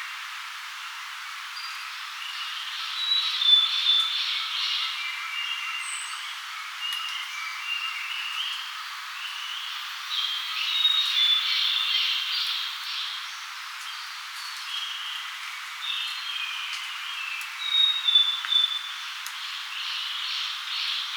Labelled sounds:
Swynnerton's Robin (Swynnertonia swynnertoni)